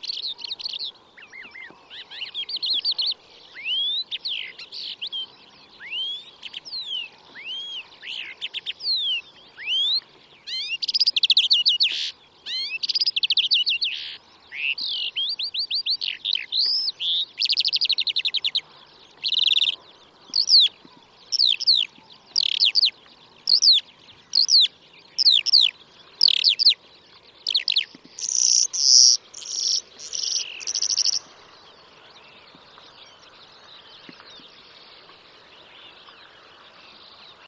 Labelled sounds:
Calandra Lark (Melanocorypha calandra)